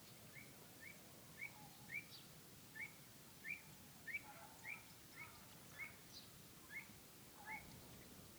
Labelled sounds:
Pied Avocet (Recurvirostra avosetta)
- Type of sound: call
- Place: Baix Ebre (near Riumar), Tarragona, Catalunya, Spain
- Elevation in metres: 0
- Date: 2024-02-18 09:30